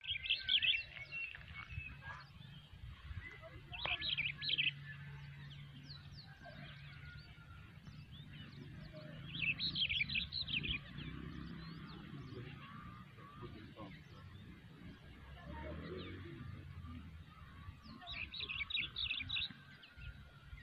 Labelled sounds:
Abyssinian Wheatear (Oenanthe lugubris)
- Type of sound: song
- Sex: male
- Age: adult
- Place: Oldonyosambu, Arusha, Tanzania
- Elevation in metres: 1800
- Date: 2022-10-22 10:14